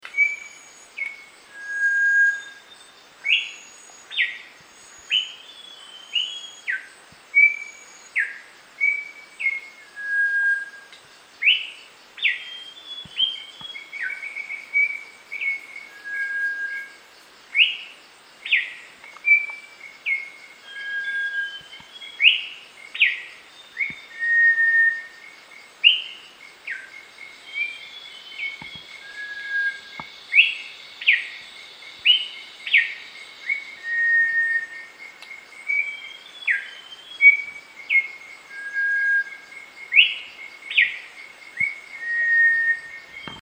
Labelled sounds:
Brown Illadopsis (Illadopsis fulvescens)
- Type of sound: song
- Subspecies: gularis
- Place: Kakum NP (walkway), Ghana
- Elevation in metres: 220
- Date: 2016-04-06